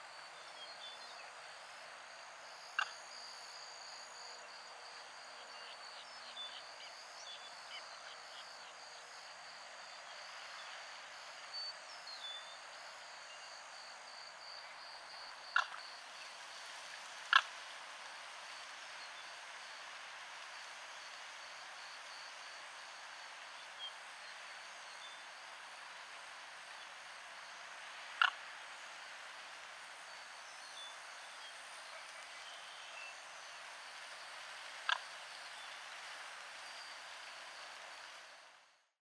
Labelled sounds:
Limpkin (Aramus guarauna)